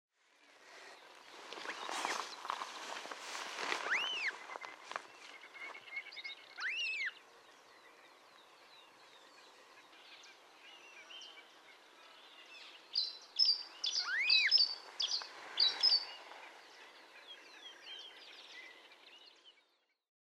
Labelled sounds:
Great Shrike-Tyrant (Agriornis lividus)